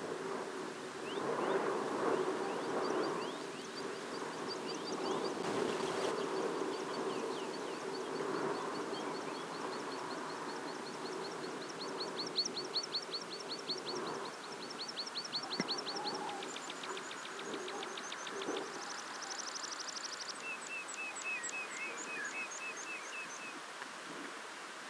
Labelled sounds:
Meadow Pipit (Anthus pratensis)